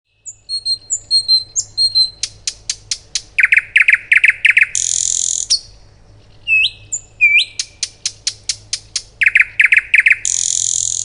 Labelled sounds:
Thrush Nightingale (Luscinia luscinia)
- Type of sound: song
- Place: Kirkkolahti, Sysmä, Finland
- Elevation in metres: 80
- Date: 1984-05-31 23:00